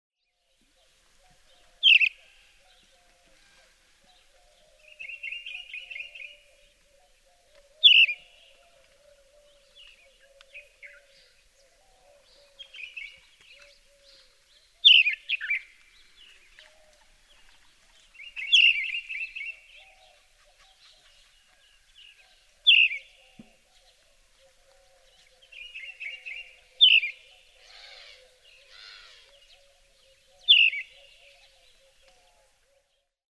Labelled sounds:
Blackstart (Oenanthe melanura)
- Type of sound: song
- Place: Oman, Mudayy
- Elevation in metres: 550
- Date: 2023-01-24 7:00